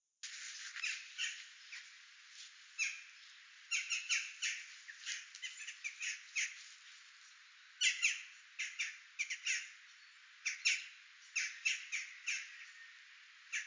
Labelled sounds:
Western Jackdaw (Coloeus monedula)
- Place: COMINES-WARNETON, Comines, Jardin, HAINAUT, WALLONIE., Belgium
- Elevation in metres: 20
- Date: 2021-02-04 10:00
- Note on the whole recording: On dirait une conversation. J'ai utilisé un filtre passe-haut (25 db et 1500 hz)